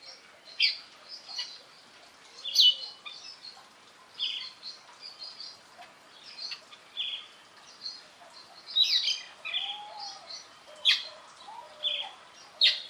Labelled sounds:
Variable Oriole (Icterus pyrrhopterus)
- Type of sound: call, song
- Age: adult
- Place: Reserva do Setor Sítio de Recreio Caraíbas-Goiânia, Goiás, Brazil
- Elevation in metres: 750
- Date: 2022-08-14 8:53